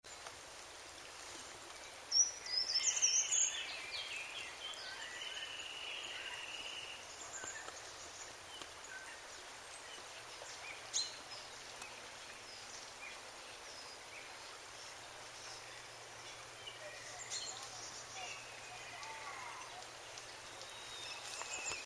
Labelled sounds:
Short-toed Treecreeper (Certhia brachydactyla)
- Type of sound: call
- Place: Biganos, Gironde, Aquitaine, France
- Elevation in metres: 10